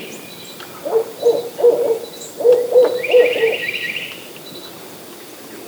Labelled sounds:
Barred Owl (Strix varia)
- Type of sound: song
- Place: Fort Drum Marsh, Indian River County, Florida, United States
- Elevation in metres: 20
- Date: 2022-03-05 07:20